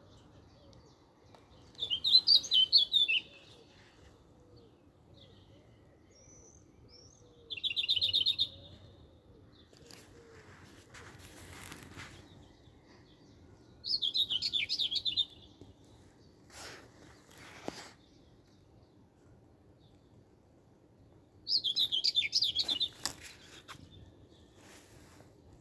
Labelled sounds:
Common Whitethroat (Curruca communis)